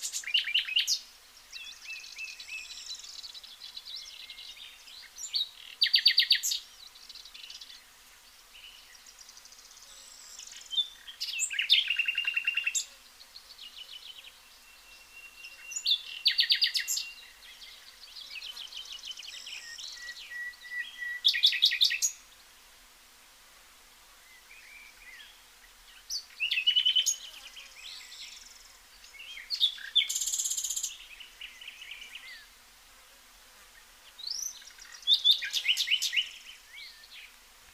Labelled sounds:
Common Nightingale (Luscinia megarhynchos)
- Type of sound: flight call